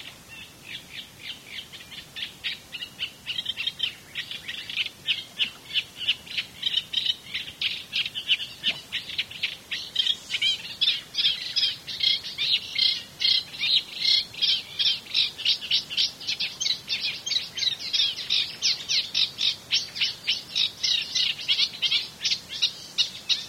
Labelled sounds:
Eurasian Reed Warbler (Acrocephalus scirpaceus)
- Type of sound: birds